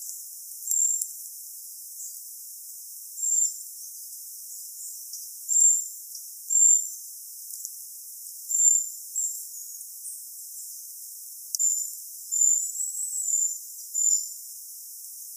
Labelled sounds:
Eurasian Treecreeper (Certhia familiaris)
- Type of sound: call
- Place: Pyrénées National Park (near Estaing), Hautes-Pyrénées, Midi-Pyrénées, France
- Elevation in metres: 1200
- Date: 2012-07-22 11:00